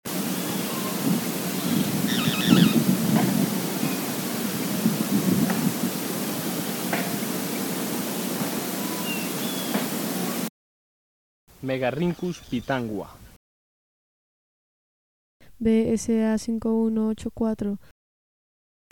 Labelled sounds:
Boat-billed Flycatcher (Megarynchus pitangua)